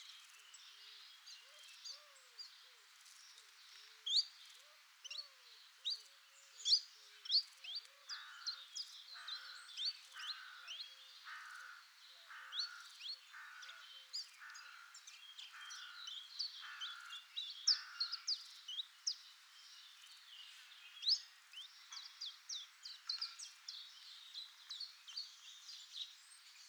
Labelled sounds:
Common Chiffchaff (Phylloscopus collybita)
- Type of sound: subsong